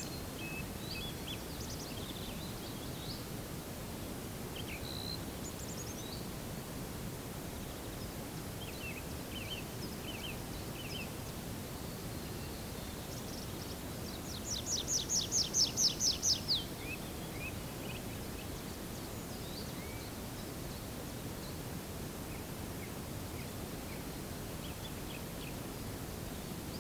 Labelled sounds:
Tree Pipit (Anthus trivialis)
- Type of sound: song